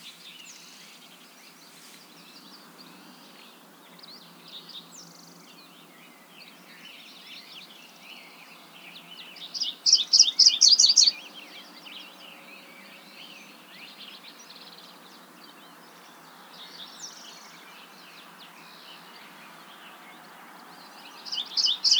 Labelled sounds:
MacGillivray's Warbler (Geothlypis tolmiei)
- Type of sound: song